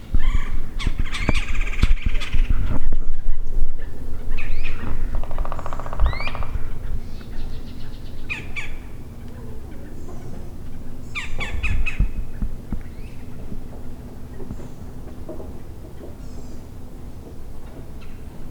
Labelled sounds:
Red-bellied Woodpecker (Melanerpes carolinus)